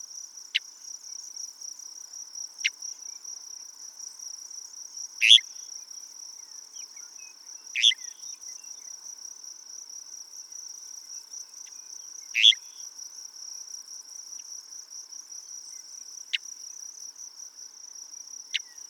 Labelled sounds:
Western Meadowlark (Sturnella neglecta)
- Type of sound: alarm call